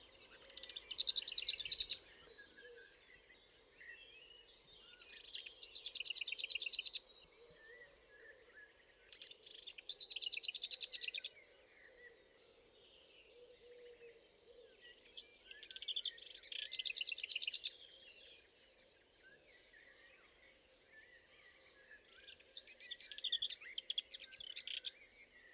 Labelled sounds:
Lesser Whitethroat (Curruca curruca)
- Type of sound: song
- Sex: male
- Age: adult
- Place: near Corrombles, Côte-d'Or, Bourgogne-Franche-Comté, France
- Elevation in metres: 280
- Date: 2022-04-22 06:58